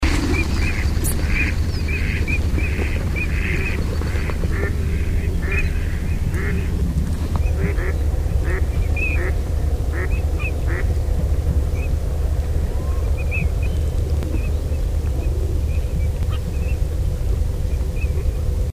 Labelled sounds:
Eurasian Teal (Anas crecca)
- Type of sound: call
- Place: Mirandola, Provincia di Modena, Emilia-Romagna, Italy
- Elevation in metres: 10
- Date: 2016-12-04 15:28